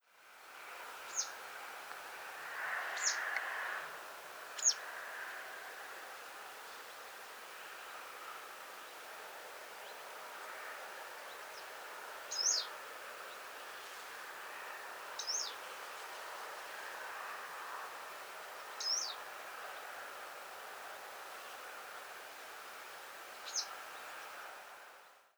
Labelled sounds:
Citrine Wagtail (Motacilla citreola)
- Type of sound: flight call
- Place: Aardlapalu, Kastre Rural Municipality, Tartu maakond, Estonia
- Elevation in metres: 30
- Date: 2022-08-08 06:30